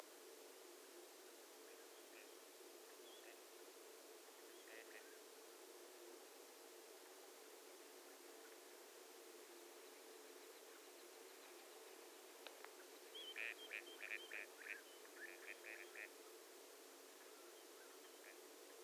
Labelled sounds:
Gadwall (Mareca strepera)
- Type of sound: nocturnal flight call
- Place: Osona (near Prats de Lluçanès), Barcelona, Catalunya, Spain
- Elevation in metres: 700
- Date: 2021-03-11 00:21